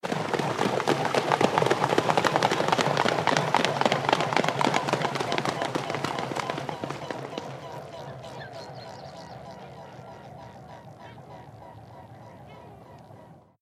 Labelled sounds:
Mute Swan (Cygnus olor)
- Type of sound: wing beats/noise
- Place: Fanel BE, Switzerland
- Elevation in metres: 420
- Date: 2014-03-28 18:30